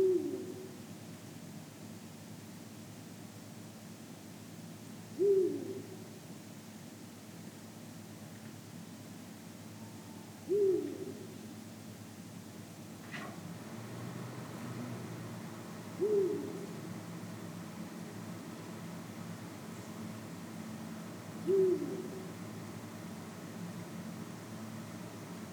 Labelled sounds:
Eurasian Eagle-Owl (Bubo bubo)
- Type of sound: song